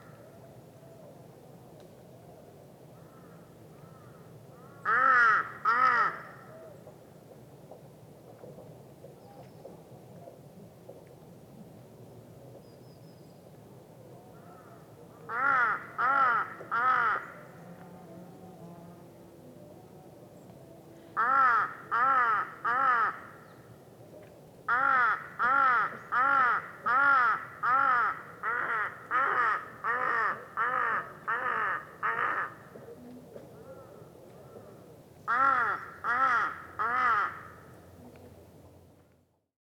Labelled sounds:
Large-billed Crow (Corvus macrorhynchos)
- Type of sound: call